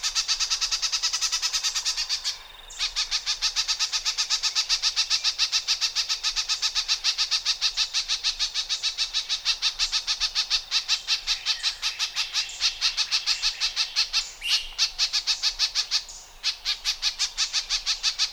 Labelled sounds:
White-eyed Vireo (Vireo griseus)
- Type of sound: alarm call